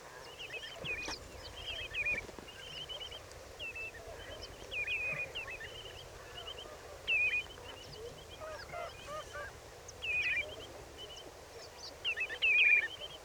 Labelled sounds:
Western Yellow Wagtail (Motacilla flava)
- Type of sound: flight call
- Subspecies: leucocephala
- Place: Tsagaan Burgaasanii Hüryee, Zereg, Khovd, Mongolia
- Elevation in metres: 1100
- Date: 2022-09-02 17:30